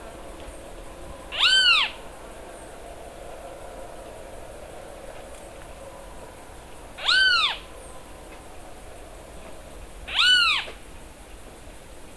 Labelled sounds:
Great Kiskadee (Pitangus sulphuratus)
- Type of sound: call